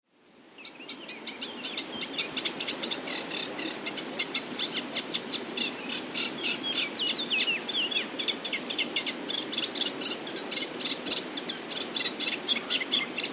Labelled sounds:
Eurasian Reed Warbler (Acrocephalus scirpaceus)
- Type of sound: song
- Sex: male
- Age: adult
- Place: Brañas de Laíño, Dodro, A Coruña, Galicia, Spain
- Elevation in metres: 0
- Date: 2020-07-03 09:00